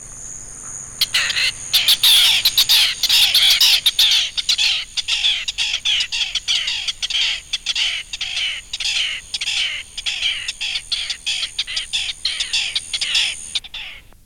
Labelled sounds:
Plain-flanked Rail (Rallus wetmorei)
- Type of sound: duet
- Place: Morrocoy NP, Falcon, Venezuela
- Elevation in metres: 0
- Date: 2000-08-07 08:00
- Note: ID certainty 100%. (Archiv. tape 115 side B track 37 seq. B)